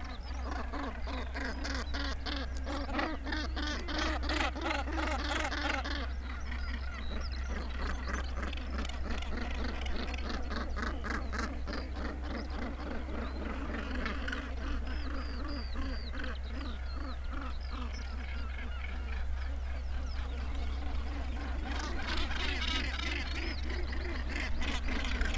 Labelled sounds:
Northern Gannet (Morus bassanus)